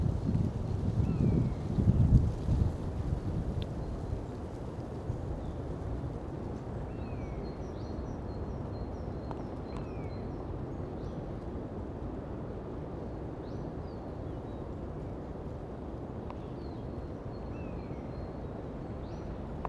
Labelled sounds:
Common Buzzard (Buteo buteo)
- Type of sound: call
- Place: Mykolaiv, Mykolaivs'kyi district, L'vivs'ka oblast, Ukraine
- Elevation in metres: 380
- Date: 2023-03-04 15:00